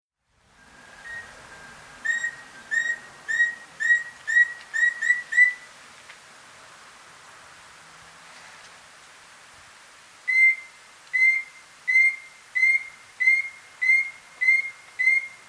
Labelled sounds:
Chestnut-naped Antpitta (Grallaria nuchalis)
- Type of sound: song
- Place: Paramo Navarco, Quindio/Tolima, Colombia
- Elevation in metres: 3200
- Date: 2010-01-03 14:00